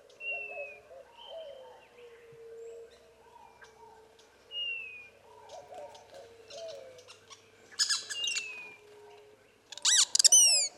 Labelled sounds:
Rufous-backed Thrush (Turdus rufopalliatus)
- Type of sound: call